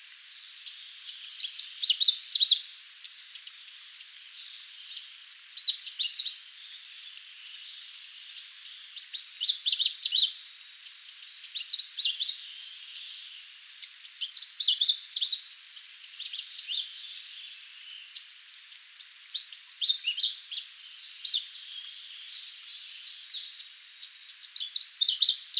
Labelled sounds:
Canada Warbler (Cardellina canadensis)
- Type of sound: song